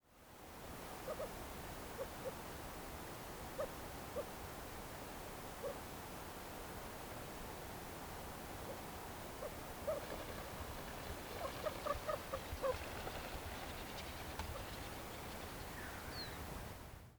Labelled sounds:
Black Grouse (Lyrurus tetrix)
- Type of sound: call, flight call, wing sound
- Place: Gäfner Höhe, Laterns, Vorarlberg, Austria
- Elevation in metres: 1800
- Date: 2021-10-20 08:25
- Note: mountain pass, 1790m asl, 3 male birds on small trees, taking off after a while